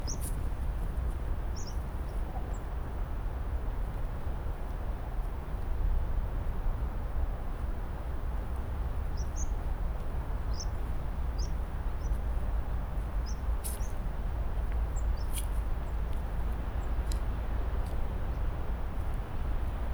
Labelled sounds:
Water Pipit (Anthus spinoletta)
- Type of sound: call, flight call
- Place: Trento (near Località Produttiva I), Provincia di Trento, Trentino-Alto Adige, Italy
- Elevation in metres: 200
- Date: 2018-01-12 14:30